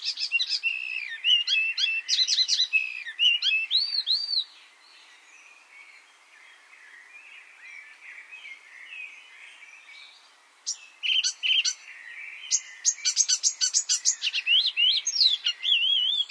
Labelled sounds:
Icterine Warbler (Hippolais icterina)
- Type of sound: song